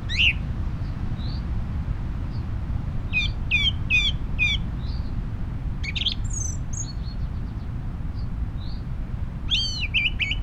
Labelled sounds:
Song Thrush (Turdus philomelos)
- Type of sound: song